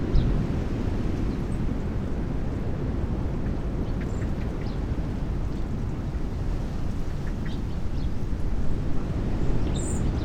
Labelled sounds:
Eurasian Tree Sparrow (Passer montanus)